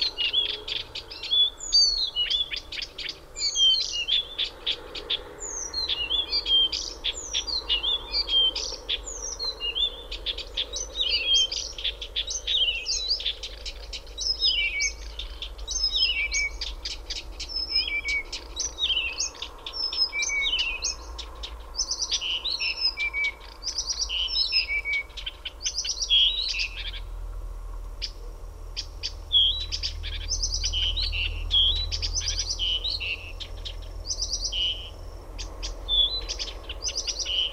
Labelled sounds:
Blyth's Reed Warbler (Acrocephalus dumetorum)